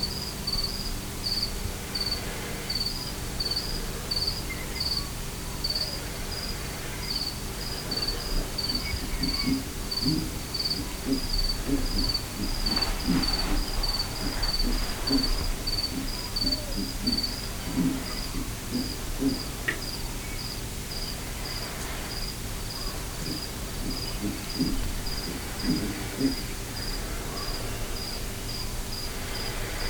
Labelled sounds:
Verreaux's Eagle-Owl (Bubo lacteus)
- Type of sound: call